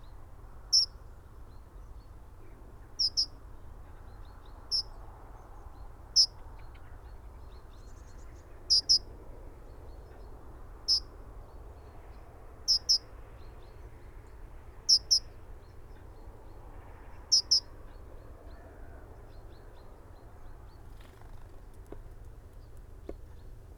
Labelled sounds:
Dunnock (Prunella modularis)
- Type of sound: call